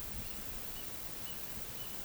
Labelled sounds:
Tawny Owl (Strix aluco)
- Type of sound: call, flight call
- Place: Arrondissement d'Angers (near Cantenay-Épinard), Maine-et-Loire, Pays de la Loire, France
- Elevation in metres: 20
- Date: 2023-09-01 07:37
- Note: in the wet meadow